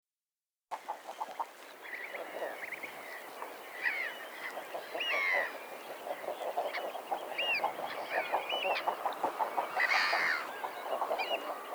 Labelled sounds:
Common Eider (Somateria mollissima)
- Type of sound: call
- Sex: female, male
- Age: juvenile
- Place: Tüskedorsee, Borkum, Niedersachsen, Germany
- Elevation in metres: 0
- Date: 2019-05-19 09:31
- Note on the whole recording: a group of adult Common Eider are guarding together a group of ducklings